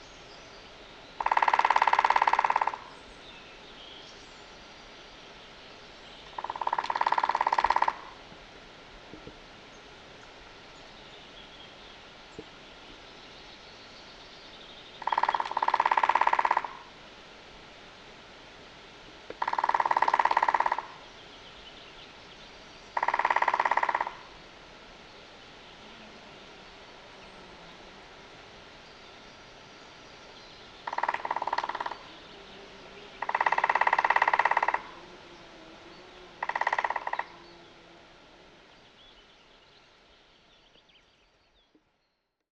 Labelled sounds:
Lesser Spotted Woodpecker (Dryobates minor)
- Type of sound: drumming